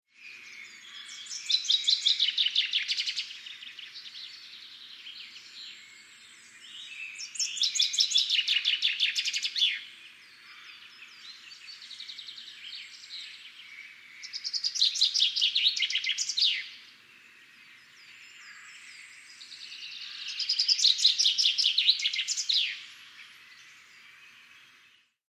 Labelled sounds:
Common Chaffinch (Fringilla coelebs)
- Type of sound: song
- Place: Waharday, Luxembourg, Belgium
- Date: 2007-03-16 08:05